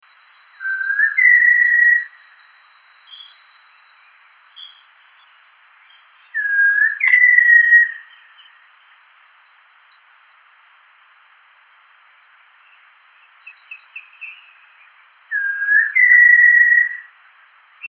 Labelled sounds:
Large Wren-Babbler (Turdinus macrodactylus)
- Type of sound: song
- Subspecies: macrodactylus
- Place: Khao Nor Chuchi, trail B, Thailand
- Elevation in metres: 60
- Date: 2012-03-19